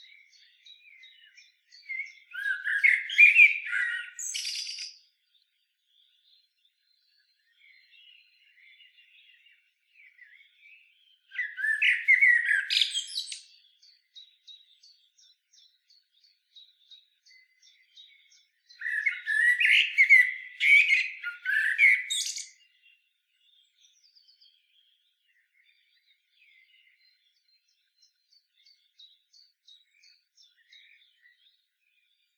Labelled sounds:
Common Blackbird (Turdus merula)
- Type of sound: song